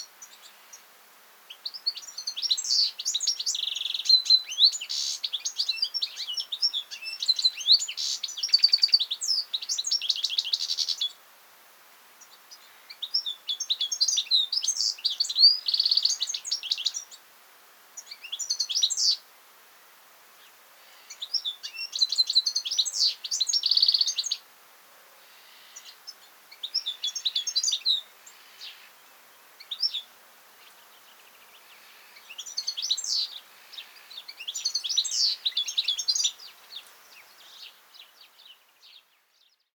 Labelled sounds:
European Goldfinch (Carduelis carduelis)